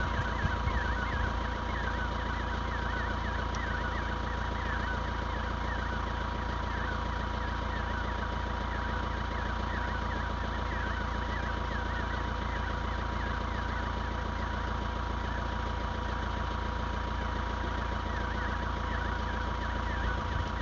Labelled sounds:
Puna Tinamou (Tinamotis pentlandii)
- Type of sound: song
- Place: Pica (near Pena Blanca), Tamarugal, Tarapacá, Chile
- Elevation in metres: 3900
- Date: 2021-02-19 09:54
- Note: Several individuals singing